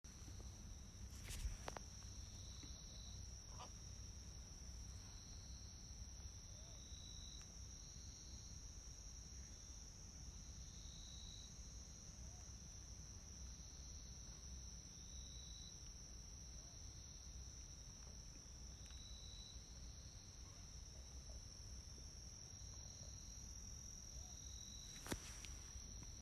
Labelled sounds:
Collared Scops Owl (Otus lettia)
- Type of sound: call, song
- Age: adult
- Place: Hong Kong, Southern District, Hong Kong Island, China
- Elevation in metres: 240
- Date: 2021-01-22 19:00